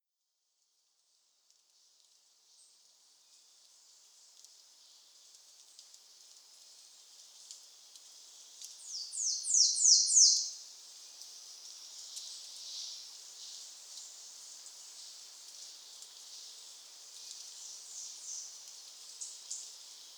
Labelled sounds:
Golden-crowned Warbler (Basileuterus culicivorus)
- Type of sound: song
- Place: Hotel Tinamú Birding Nature Reserve, Colombia
- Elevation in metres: 1200
- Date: 2022-07-09 09:24